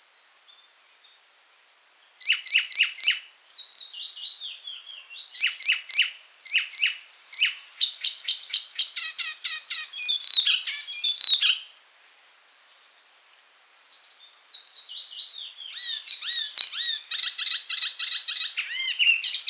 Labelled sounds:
Icterine Warbler (Hippolais icterina)